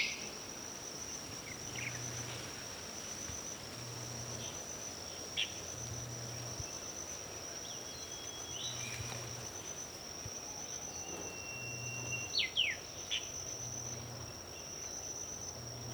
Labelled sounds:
Brown-flanked Bush Warbler (Horornis fortipes)
- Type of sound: song